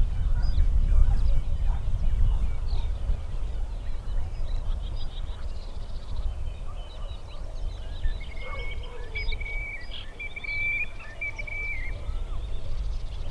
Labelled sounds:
Terek Sandpiper (Xenus cinereus)
- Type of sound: song